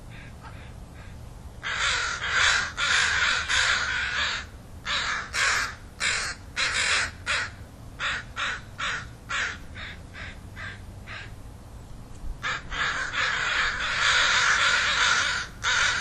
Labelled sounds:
American Crow (Corvus brachyrhynchos)
- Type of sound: call